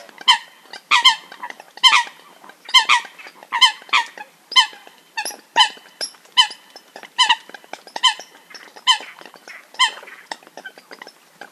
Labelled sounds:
Eurasian Coot (Fulica atra)
- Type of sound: call